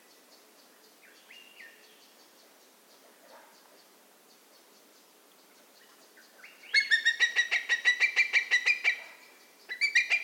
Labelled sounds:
Crowned Eagle (Stephanoaetus coronatus)
- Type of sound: call